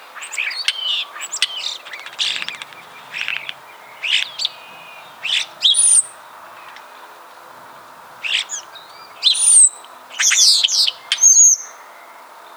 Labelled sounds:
Common Starling (Sturnus vulgaris)
- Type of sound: song